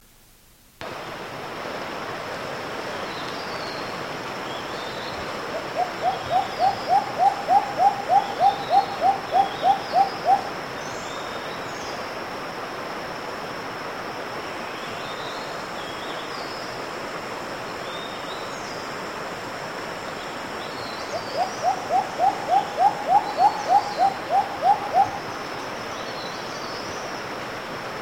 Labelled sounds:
Amboyna Cuckoo-Dove (Macropygia amboinensis)
- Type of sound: song
- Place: Kai Besar, Indonesia
- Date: 1998-03-24
- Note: Previously published on AVoCet as AV5252. Certainty: 100%. ID determined by: [Ed.: excellent match to some XC cuts from PNG; only Macropygia on Kei Is.]. GPS: Estimate from Google Earth. Habitat: in primary forest